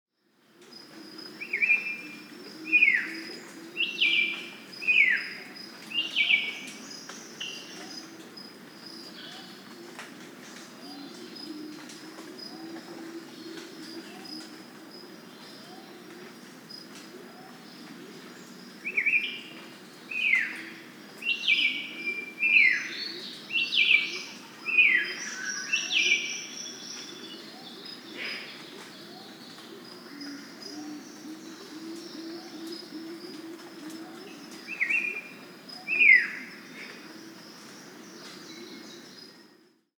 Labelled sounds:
Black-faced Monarch (Monarcha melanopsis)
- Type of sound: song
- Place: Mona Mona, Mareeba Shire, Queensland, Australia
- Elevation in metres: 460
- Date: 2023-02-10 07:00